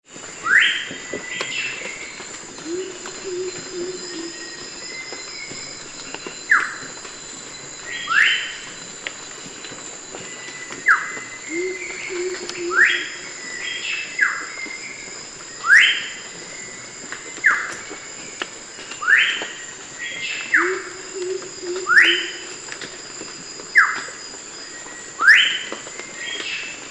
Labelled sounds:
Black-sided Robin (Poecilodryas hypoleuca)
- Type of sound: song
- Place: Jalan Korea, near Nimbokrang Village, Papua, New Guinea, Indonesia
- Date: 2009-07-14